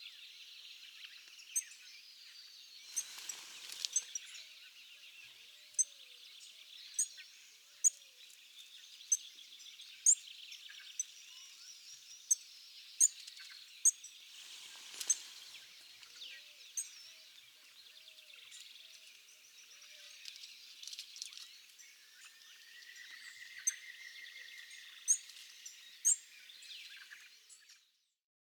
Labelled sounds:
Common Bush Tanager (Chlorospingus flavopectus)
- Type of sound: call